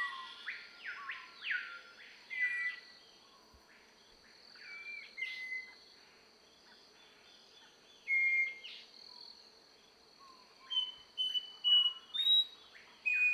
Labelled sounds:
Southern Nightingale-Wren (Microcerculus marginatus)
- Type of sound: song